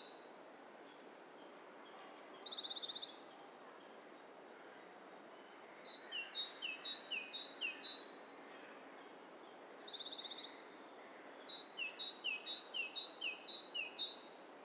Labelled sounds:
Great Tit (Parus major)
- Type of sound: song